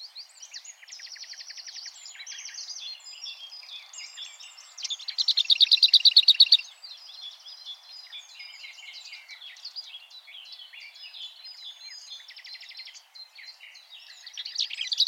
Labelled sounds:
Lesser Whitethroat (Curruca curruca)
- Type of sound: song